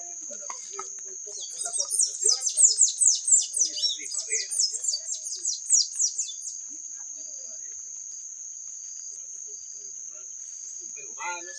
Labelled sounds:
Palm Tanager (Thraupis palmarum)
- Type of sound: aberrant, song
- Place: Cabure (near El Ramonal), Petit, Falcón, Venezuela
- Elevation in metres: 700
- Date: 2021-10-09 06:30